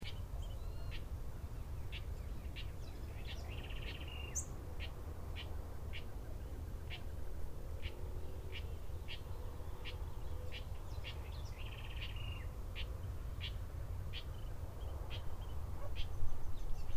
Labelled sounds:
House Wren (Troglodytes aedon)
- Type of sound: call, song
- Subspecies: musculus
- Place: Araruama, Rio de Janeiro, Brazil
- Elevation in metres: 10
- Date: 2013-09-16 06:00